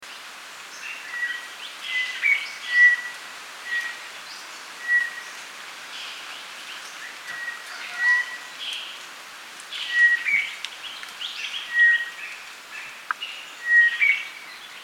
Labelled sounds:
Dark Batis (Batis crypta)
- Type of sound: call
- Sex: male
- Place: Uswun Unga Scarp Fores Nat Forest Reserve, above Uluti, Udzungwa Mts., Tanzania
- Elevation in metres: 1600
- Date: 2017-10-04 13:43
- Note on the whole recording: Same bird as XC418388